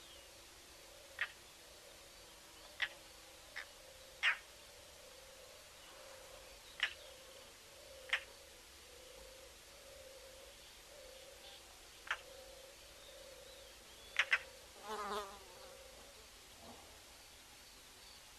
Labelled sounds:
European Roller (Coracias garrulus)